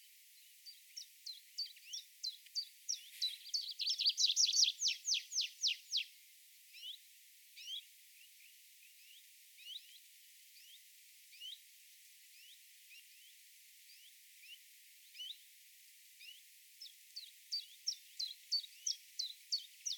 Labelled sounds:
Tree Pipit (Anthus trivialis)